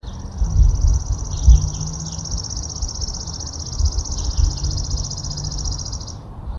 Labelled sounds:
Chipping Sparrow (Spizella passerina)
- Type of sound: song
- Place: Kingsland, Calgary, Alberta, Canada
- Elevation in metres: 1000
- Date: 2023-06-27 09:30
- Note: Noise reduced and volume boosted using Audacity